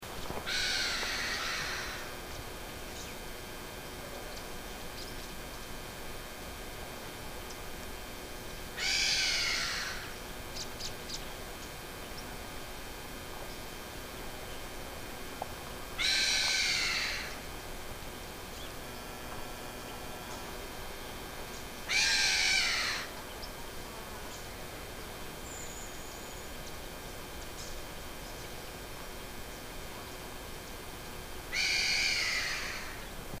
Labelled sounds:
Maroon Oriole (Oriolus traillii)
- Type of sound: call
- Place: Mount Victoria, Myanmar
- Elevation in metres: 2500
- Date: 2011-01-16 10:30